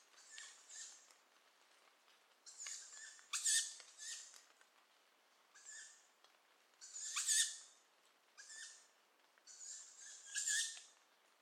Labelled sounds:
Tawny Owl (Strix aluco)
- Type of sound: begging call